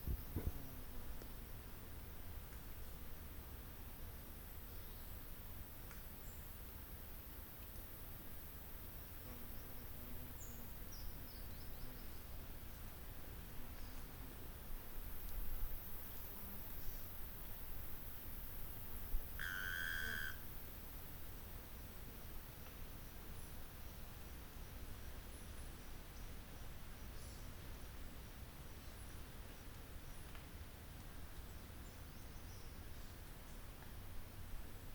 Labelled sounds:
Southern Bentbill (Oncostoma olivaceum)
- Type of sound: song